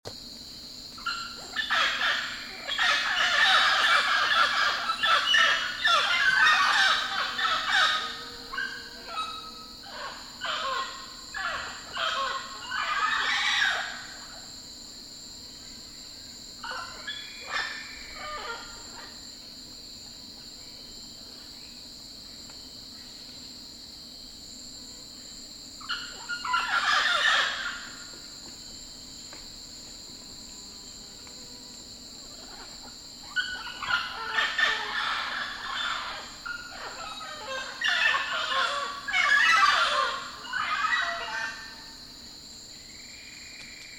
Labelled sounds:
Southern Mealy Amazon (Amazona farinosa)
- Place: PNN Chiribiquete, cuñaré, Colombia
- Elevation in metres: 350
- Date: 2000-01-11